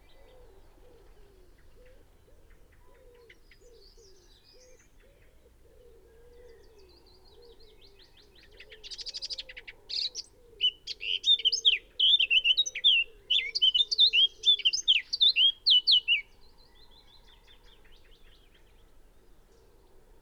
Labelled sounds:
Eurasian Blackcap (Sylvia atricapilla)
- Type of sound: song